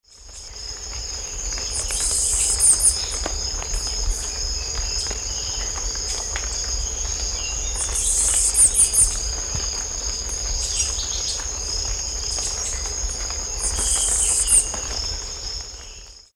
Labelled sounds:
Bananaquit (Coereba flaveola)
- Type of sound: song
- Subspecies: intermedia
- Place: Esmeraldas: San Miguel, Río Cayapas, Ecuador
- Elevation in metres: 70